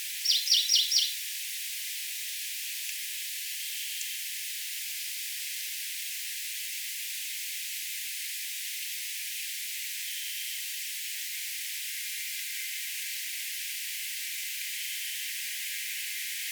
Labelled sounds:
Dusky Warbler (Phylloscopus fuscatus)
- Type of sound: song
- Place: Baikal Ringing Station, Tankhoy, Irkutsk, Russian Federation
- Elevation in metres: 440
- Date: 2018-06-09 07:49